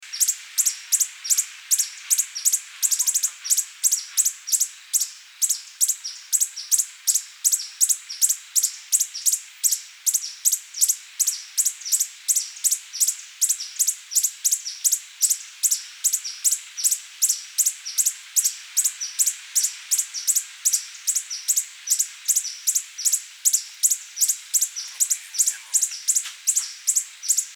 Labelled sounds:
Coppery-headed Emerald (Microchera cupreiceps)
- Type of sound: call
- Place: Monteverde Cloudforest Reserve, Puntarenas, Costa Rica
- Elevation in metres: 1700
- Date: 2016-11-22 12:46